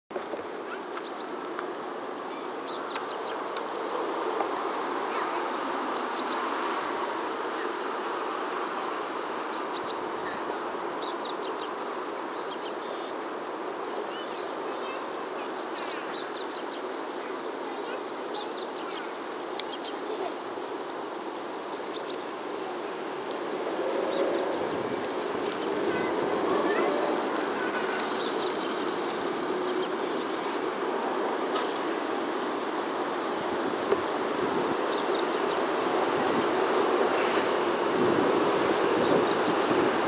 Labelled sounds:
Japanese Wagtail (Motacilla grandis)
- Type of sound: call, song
- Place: Honshu (near Kyoto), Kyoto, Japan
- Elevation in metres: 40
- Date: 2019-07-29 17:52
- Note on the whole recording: High-pass filter: 300Hz Tascam DR100 internal Unidirectional microphone ~20m With human noise in the background